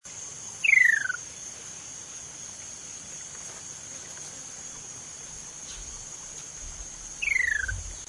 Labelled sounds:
Chestnut-capped Babbler (Timalia pileata)
- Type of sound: song
- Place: HQ & Campground, Phu Suan Sai (Na Haeo) National Park, Thailand
- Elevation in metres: 1000
- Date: 2017-07-22 18:00